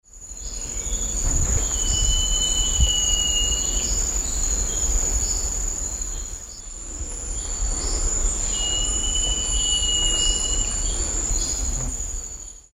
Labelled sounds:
Great Jacamar (Jacamerops aureus)
- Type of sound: song
- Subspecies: penardi
- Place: Esmeraldas: San Miguel, Río Cayapas, Ecuador
- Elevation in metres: 70